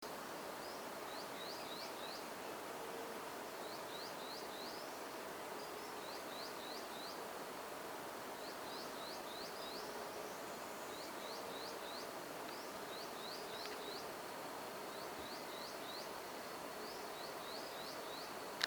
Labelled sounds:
Rufous-crowned Greenlet (Hylophilus poicilotis)
- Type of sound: call
- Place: Capanema, Capanema, Parana, Brazil
- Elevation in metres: 240
- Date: 2014-09-13 08:30